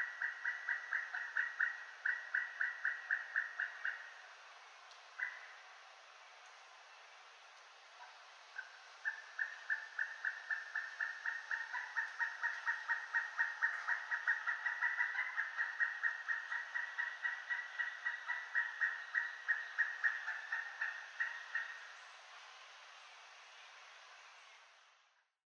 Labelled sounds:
Pileated Woodpecker (Dryocopus pileatus)
- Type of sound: call